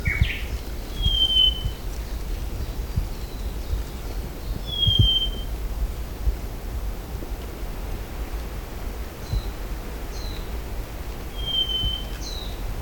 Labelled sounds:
White's Thrush (Zoothera aurea)
- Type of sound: song
- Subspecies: toratugumi
- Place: Tokyo (near Ogasawara-mura), Tōkyō-to, Japan
- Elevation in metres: 10
- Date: 2017-05-17 16:00
- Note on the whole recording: Recording slightly amplified